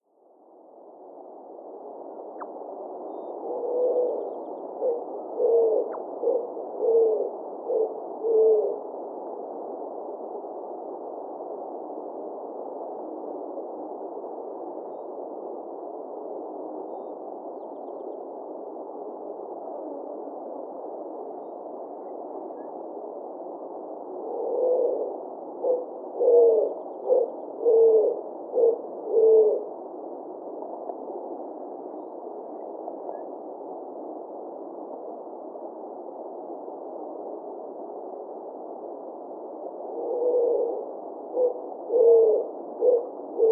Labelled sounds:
Spot-winged Pigeon (Patagioenas maculosa)
- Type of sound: song
- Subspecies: albipennis
- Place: Putre, Chile
- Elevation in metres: 3500
- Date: 2020-02-03 09:30